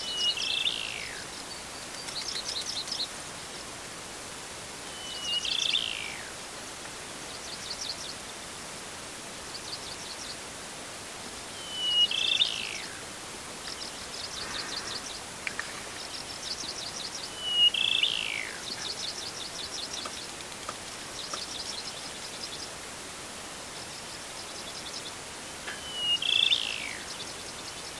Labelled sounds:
African Rock Pipit (Anthus crenatus)
- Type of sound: call